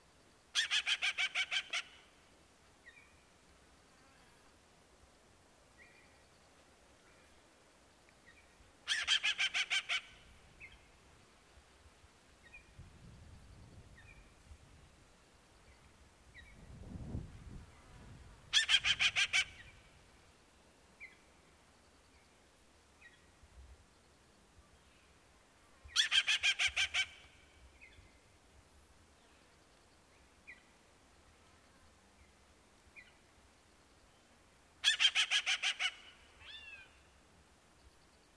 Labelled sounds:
Fox Kestrel (Falco alopex)
- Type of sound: call
- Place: Pics de Sindou, Comoé, Burkina Faso
- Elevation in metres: 360
- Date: 2017-07-03 12:00
- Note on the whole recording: Calling from the top of a rocky crop. Nest most probably nearby